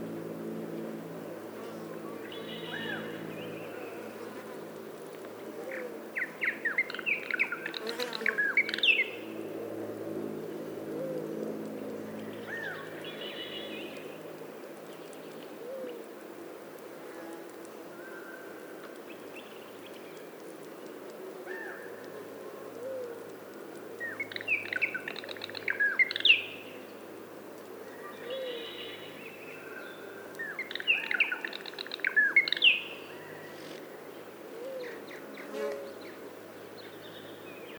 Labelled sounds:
Purple Martin (Progne subis)
- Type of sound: song